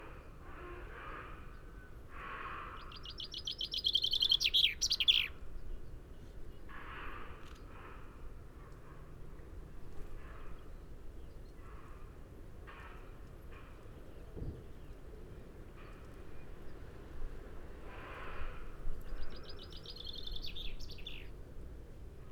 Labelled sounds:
Common Chaffinch (Fringilla coelebs)
- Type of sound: song
- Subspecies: coelebs
- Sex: male
- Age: adult
- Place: Ryedale District (near Helperthorpe), North Yorkshire, England, United Kingdom
- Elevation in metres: 80
- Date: 2021-03-12 08:11
- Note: Chaffinch song ... dpa 4060s in parabolic to Zoom H5 ... not edited ... background noise